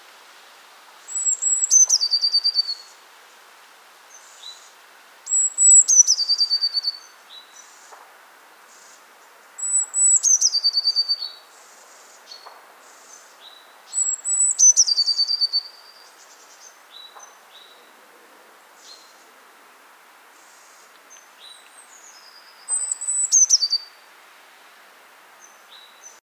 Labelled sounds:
Eurasian Blue Tit (Cyanistes caeruleus)
- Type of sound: song